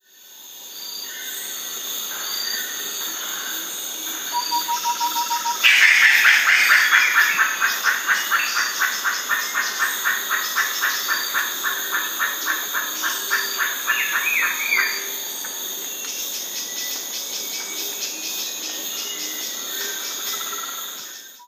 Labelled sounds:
Malayan Peacock-Pheasant (Polyplectron malacense)
- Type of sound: call
- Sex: male
- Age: adult
- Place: Jenut Muda, Taman Negara Pahang, Malaysia
- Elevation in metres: 80
- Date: 2010-08-09 08:00